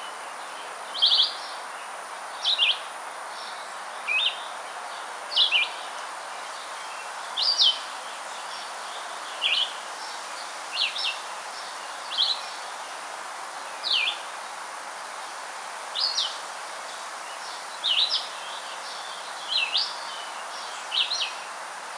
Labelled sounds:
Red-eyed Vireo (Vireo olivaceus)
- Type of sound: song